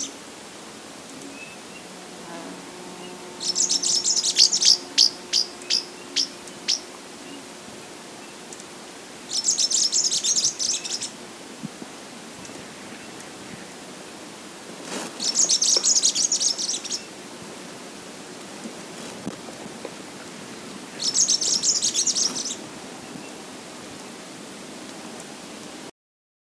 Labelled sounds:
Grey-bellied Flowerpiercer (Diglossa carbonaria)
- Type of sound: song